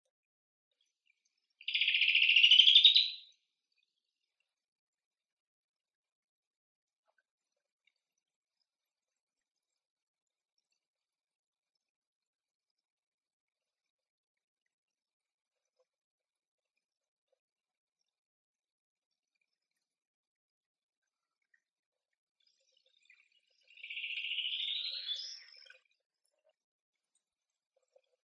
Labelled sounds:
Striped Woodcreeper (Xiphorhynchus obsoletus)
- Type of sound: song
- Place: Mata da Ozara, São Sebastião do Tocantins, Tocantins, Brazil
- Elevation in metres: 110
- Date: 2014-06-30 08:00